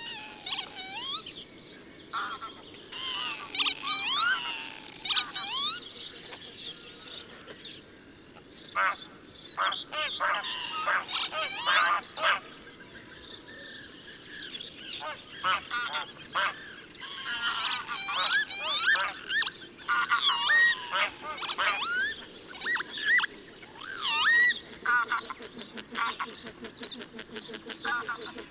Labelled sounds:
Northern Lapwing (Vanellus vanellus)
- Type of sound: song